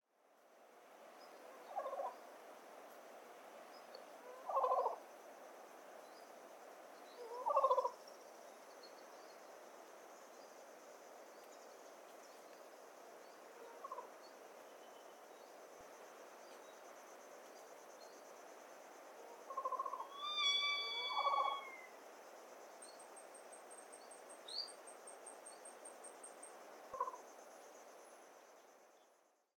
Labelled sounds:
Philippine Megapode (Megapodius cumingii)
- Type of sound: subsong
- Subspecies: cumingii
- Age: adult
- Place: Kampong Mantanani, Sabah, Malaysia
- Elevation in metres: 0
- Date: 2023-11-02 09:30
- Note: deep voice